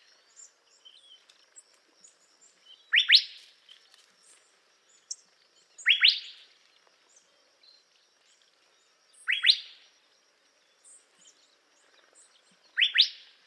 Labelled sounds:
Curve-billed Thrasher (Toxostoma curvirostre)